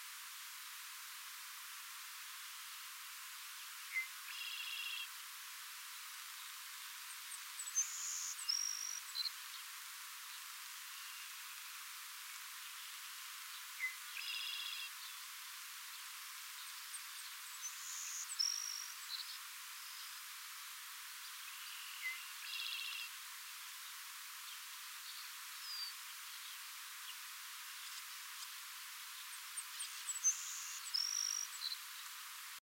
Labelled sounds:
Savannah Sparrow (Passerculus sandwichensis)
- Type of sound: song